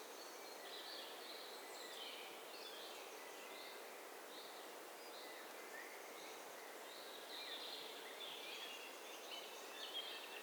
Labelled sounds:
Common Blackbird (Turdus merula)